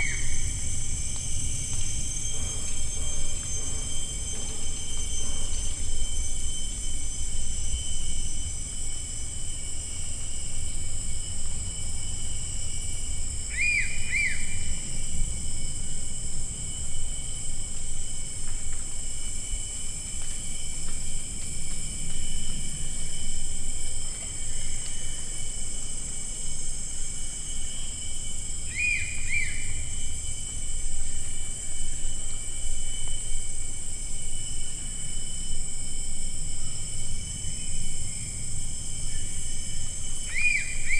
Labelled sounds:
Crested Serpent Eagle (Spilornis cheela)
- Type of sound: flight call